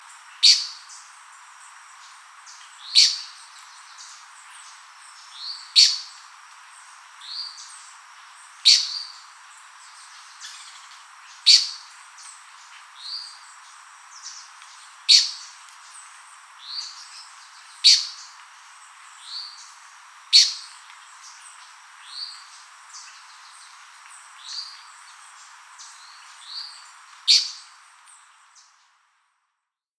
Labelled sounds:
Pale-browed Treehunter (Cichlocolaptes leucophrus)
- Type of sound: call
- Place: Fazenda Angelim, Ubatuba, SP, Brazil
- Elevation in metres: 30
- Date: 2015-12-08 08:00